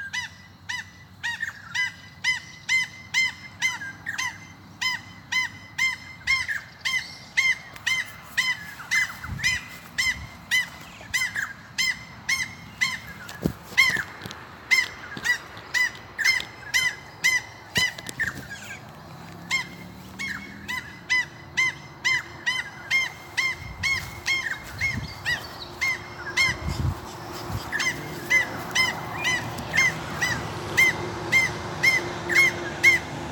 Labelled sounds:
Noisy Friarbird (Philemon corniculatus)
- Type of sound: call